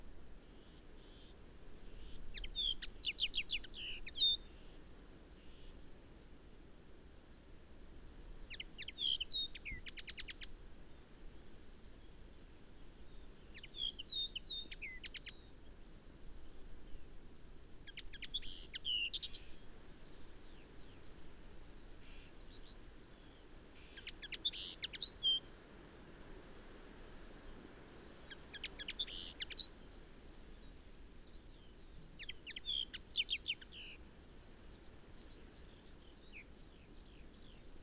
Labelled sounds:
Common Linnet (Linaria cannabina)
- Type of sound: song
- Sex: male
- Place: Ryedale District (near Weaverthorpe), North Yorkshire, England, United Kingdom
- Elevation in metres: 110
- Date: 2014-06-11 06:10